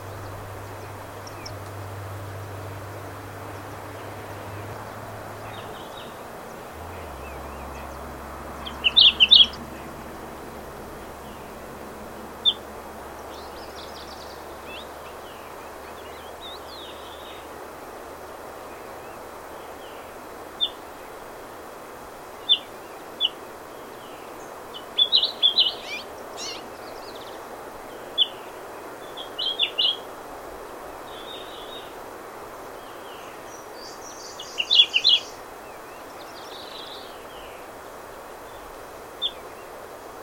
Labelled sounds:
Bianchi's Warbler (Phylloscopus valentini)
- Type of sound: song